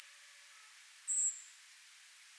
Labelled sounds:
Redwing (Turdus iliacus)
- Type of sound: aberrant, nocturnal flight call
- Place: Bremerhaven, Bremen, Germany
- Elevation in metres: 10
- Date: 2020-09-23 01:00